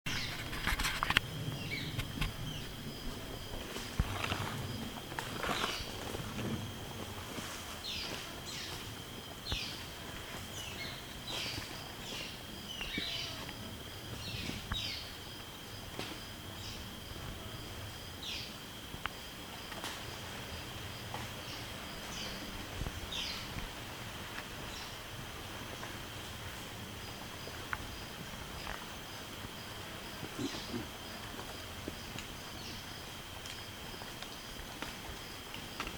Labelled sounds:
White-bearded Manakin (Manacus manacus)
- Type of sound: song
- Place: Reserva Forestal_Victoria Caldas, Colombia
- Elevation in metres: 950
- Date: 2011-02-14 07:00